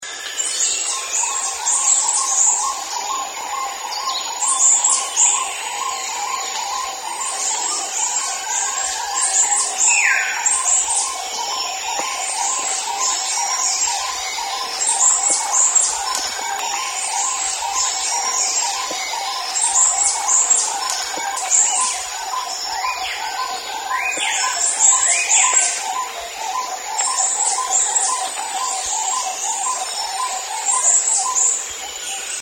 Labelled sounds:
Black-eared Wood Quail (Odontophorus melanotis)
- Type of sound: song
- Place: Bosawas, Nicaragua
- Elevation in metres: 0
- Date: 2004-04-11 07:00
- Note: Probably several individuals. Not seen